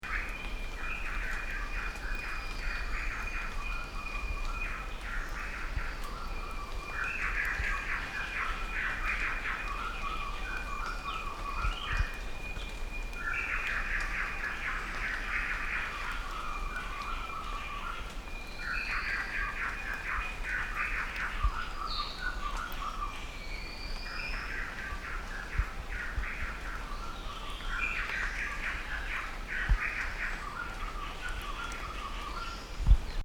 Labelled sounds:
Chowchilla (Orthonyx spaldingii)
- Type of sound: song
- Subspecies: melasmenus
- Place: Mt Lewis, Atherton Tableland, Qld, Australia
- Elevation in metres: 1000